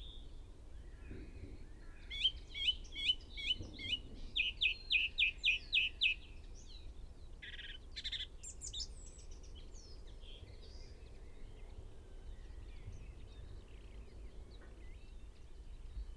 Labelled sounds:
Song Thrush (Turdus philomelos)
- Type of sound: song